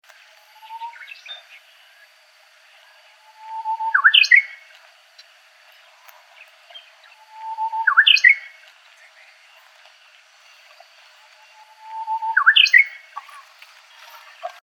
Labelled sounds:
Manchurian Bush Warbler (Horornis canturians)
- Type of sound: song
- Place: Sanyang Zhen, Jingmen Shi, Hubei Sheng, China
- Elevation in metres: 120
- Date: 2021-07-23 18:19